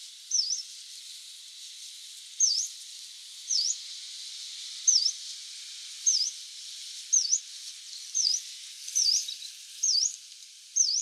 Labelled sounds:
Yellow-browed Warbler (Phylloscopus inornatus)
- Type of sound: call